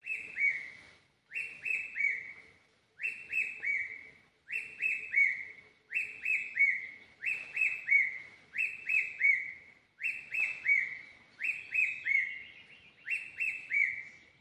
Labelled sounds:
Barred Long-tailed Cuckoo (Cercococcyx montanus)
- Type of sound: song
- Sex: male
- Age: adult
- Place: Magamba, west usambara, Tanzania
- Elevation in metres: 1700
- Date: 2022-12-22 17:45